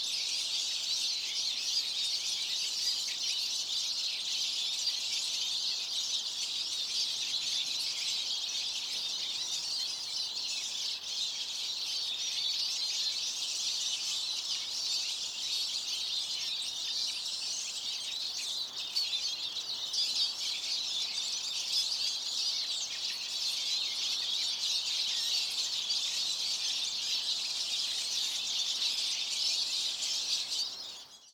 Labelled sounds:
Eurasian Siskin (Spinus spinus)
- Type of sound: call